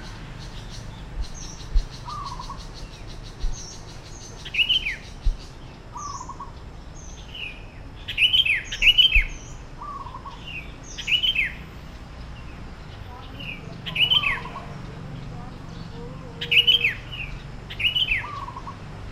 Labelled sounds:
Sooty-headed Bulbul (Pycnonotus aurigaster)
- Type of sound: song